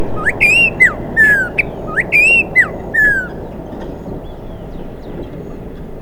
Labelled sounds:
Yellow-tailed Oriole (Icterus mesomelas)
- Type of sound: song
- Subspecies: mesomelas
- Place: Cayo, Mountain Pine Ridge Forest Reserve, Cooma Cairn Road, Belize
- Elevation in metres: 510
- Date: 2016-05-13 17:30